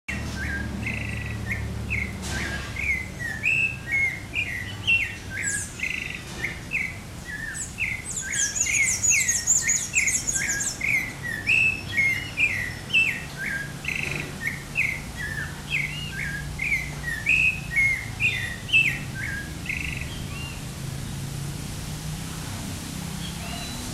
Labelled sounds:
Clay-colored Thrush (Turdus grayi)
- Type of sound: song
- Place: Monjarás, Marcovia, Choluteca, Honduras
- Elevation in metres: 10
- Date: 2013-04-15 17:00